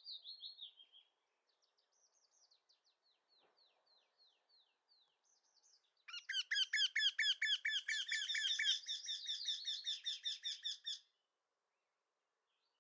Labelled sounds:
Eurasian Wryneck (Jynx torquilla)